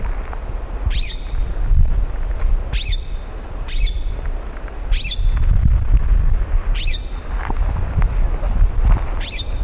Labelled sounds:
Woodhouse's Scrub Jay (Aphelocoma woodhouseii)
- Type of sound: call
- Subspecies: sumichrasti
- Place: Oaxaca, Teotitlan de Valle, Mexico
- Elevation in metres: 1830
- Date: 1995-03-02